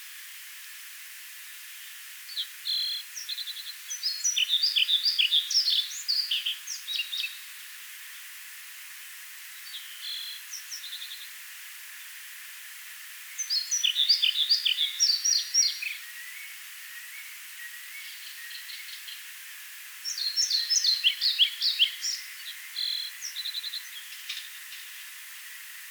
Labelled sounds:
European Pied Flycatcher (Ficedula hypoleuca)